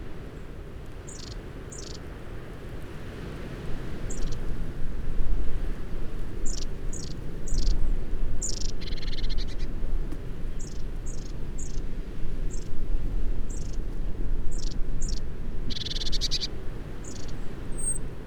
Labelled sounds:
Long-tailed Tit (Aegithalos caudatus)
- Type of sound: call